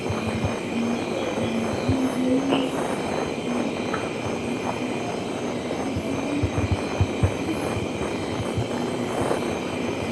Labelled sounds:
Nocturnal Curassow (Nothocrax urumutum)
- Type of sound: song